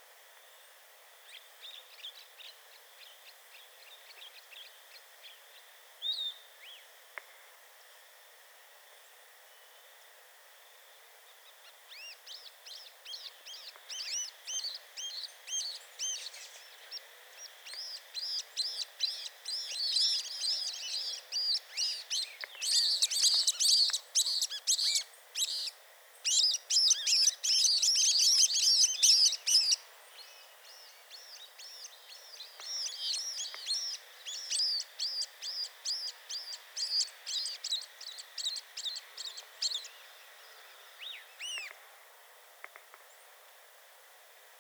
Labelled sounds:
White-collared Swift (Streptoprocne zonaris)
- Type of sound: flight call